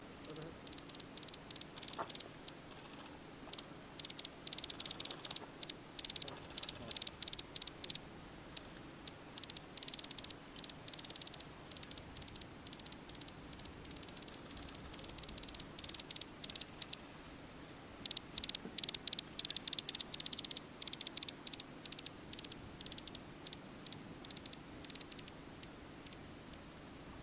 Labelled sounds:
Oriental Plover (Charadrius veredus)
- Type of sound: call, flight call
- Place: Bulgan, Ömnögovi, Mongolia
- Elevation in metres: 1400
- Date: 2017-05-22 05:00